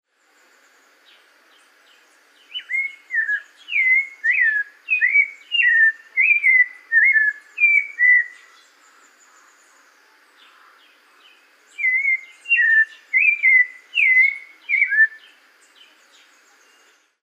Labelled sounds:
Ecuadorian Thrush (Turdus maculirostris)
- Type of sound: song
- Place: Mindo, Pichincha, Ecuador
- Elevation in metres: 1200
- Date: 2013-12-05 07:08